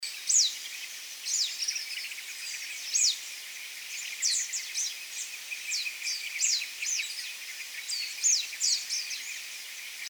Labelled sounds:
Warbling White-eye (Zosterops japonicus)
- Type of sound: call
- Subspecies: vulcani
- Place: New Bataan, Compostela Valley, Davao Region, Philippines
- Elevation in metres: 1100
- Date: 2020-02-11 11:35